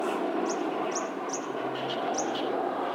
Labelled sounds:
Fork-tailed Sunbird (Aethopyga christinae)
- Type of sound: call
- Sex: female
- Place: Jincheng, Taiwan
- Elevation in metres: 20
- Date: 2020-12-29 13:45